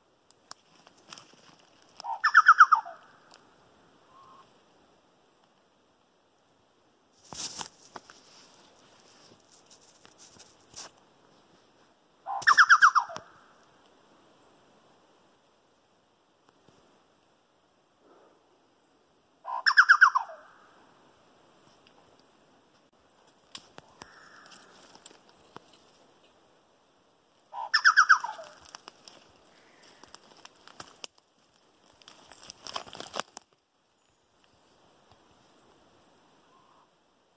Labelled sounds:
Chucao Tapaculo (Scelorchilus rubecula)